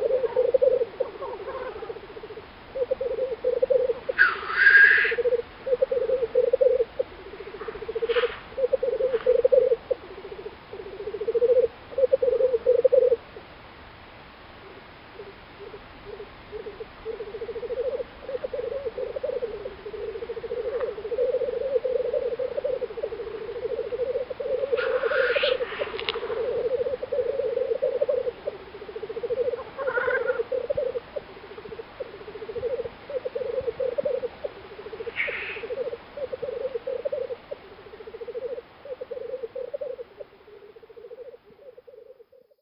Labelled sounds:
Black Grouse (Lyrurus tetrix)